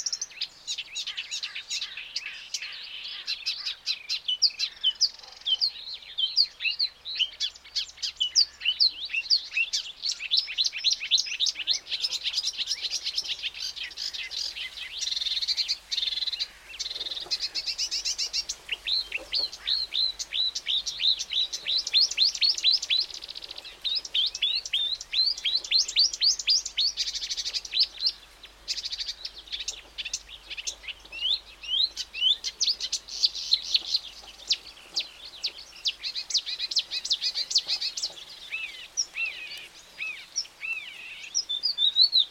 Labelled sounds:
Marsh Warbler (Acrocephalus palustris)
- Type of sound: song